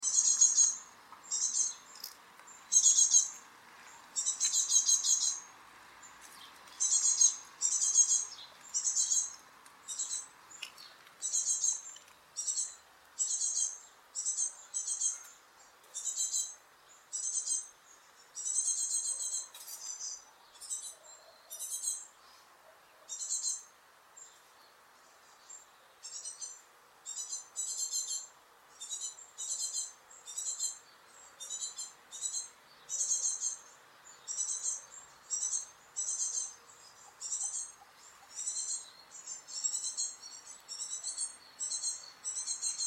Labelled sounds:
Great Tit (Parus major)
- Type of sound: begging call
- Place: Avenida Artur Soares, São Vicente, Braga, Portugal
- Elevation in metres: 180
- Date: 2023-06-05 18:23